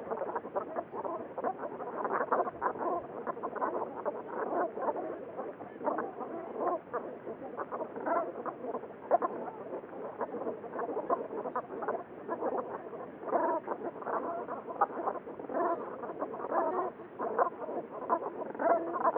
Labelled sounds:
Brant Goose (Branta bernicla)